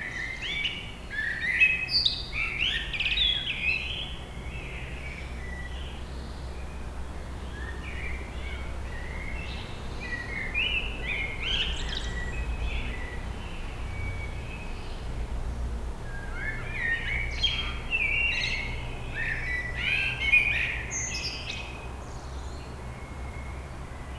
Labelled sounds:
Common Blackbird (Turdus merula)
- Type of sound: song